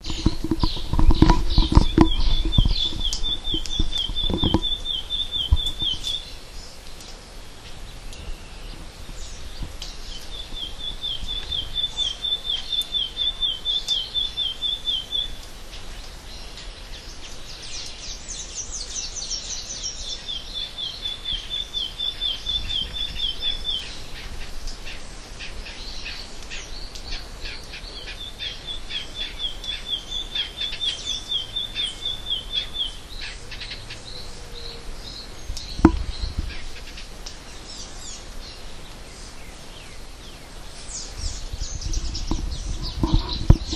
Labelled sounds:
Scrub Greenlet (Hylophilus flavipes)
- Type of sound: song
- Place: El Valle de Antón, Antón, Provincia de Coclé, Panama
- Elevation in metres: 600
- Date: 2020-05-20 07:00
- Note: The bird was close to my backyard. It sings every morning around this time of the year